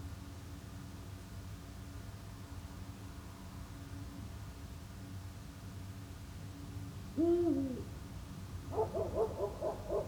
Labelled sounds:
Eurasian Eagle-Owl (Bubo bubo)